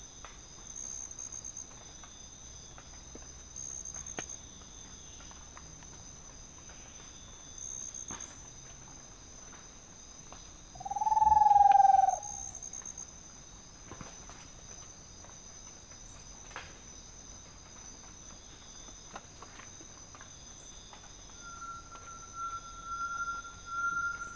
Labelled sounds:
Choco Screech Owl (Megascops centralis)